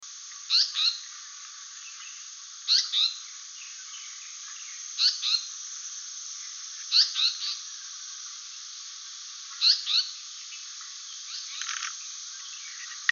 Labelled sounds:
Amur Paradise Flycatcher (Terpsiphone incei)
- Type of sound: call
- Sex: female
- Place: Hangzhou Botanical Gardens, Hangzhou Shi, Zhejiang Sheng, China
- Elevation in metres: 20
- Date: 2011-07-10 07:30
- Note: same individual with XC307869, recorded near the nest